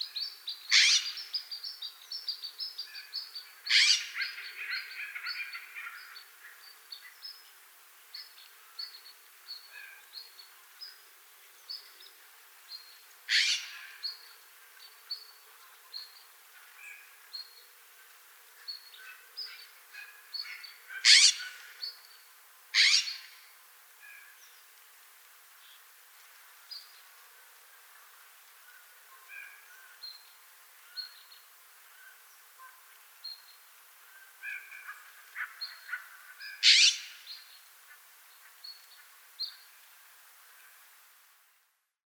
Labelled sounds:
California Scrub Jay (Aphelocoma californica)
- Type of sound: call